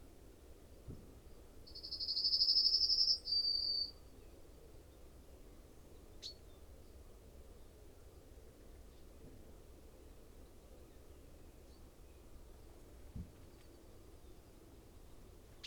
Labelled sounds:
Yellowhammer (Emberiza citrinella)
- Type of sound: song
- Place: Ryedale District (near Helperthorpe), North Yorkshire, England, United Kingdom
- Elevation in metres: 80
- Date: 2015-07-30 06:56